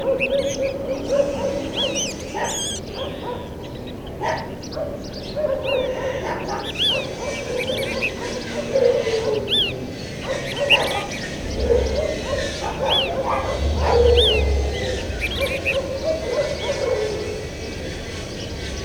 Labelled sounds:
Cassin's Kingbird (Tyrannus vociferans)
- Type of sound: song
- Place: Xochimilco (near Ciudad de México), Ciudad de México, Mexico
- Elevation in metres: 2300
- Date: 2020-12-11 07:30